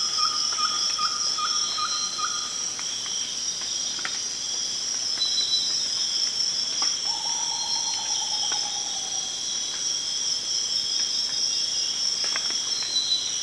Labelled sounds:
Ferruginous Pygmy Owl (Glaucidium brasilianum)
- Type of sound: song